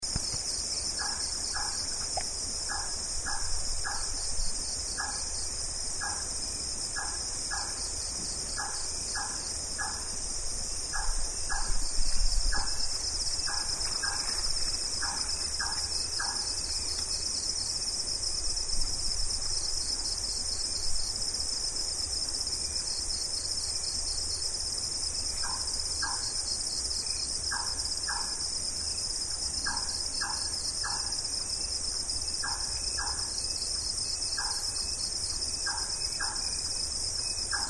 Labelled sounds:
Large-tailed Nightjar (Caprimulgus macrurus)
- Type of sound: song
- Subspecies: schlegelii
- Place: Foli village, Halmahera, Indonesia
- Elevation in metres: 10
- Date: 2011-08-23 04:30